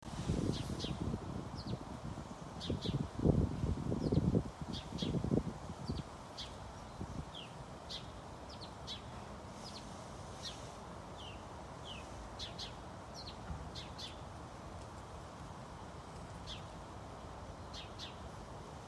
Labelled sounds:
Eurasian Tree Sparrow (Passer montanus)
- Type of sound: song
- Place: Solna, Solna Municipality, Stockholms län, Sweden
- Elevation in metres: 20
- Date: 2021-10-26 12:00